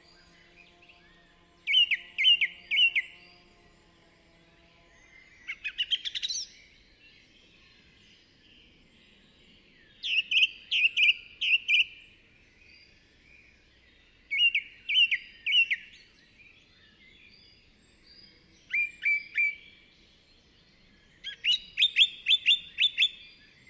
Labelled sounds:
Song Thrush (Turdus philomelos)
- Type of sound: song